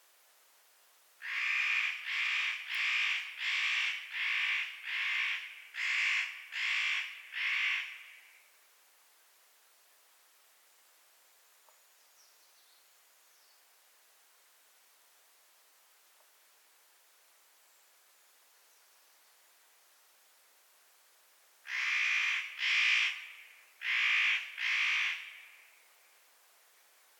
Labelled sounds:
Spotted Nutcracker (Nucifraga caryocatactes)
- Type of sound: call
- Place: Stolowe Mts. NP, Gmina Szczytna (near Szczytna), Powiat kłodzki, Województwo dolnośląskie, Poland
- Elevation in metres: 700
- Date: 2021-03-04 07:30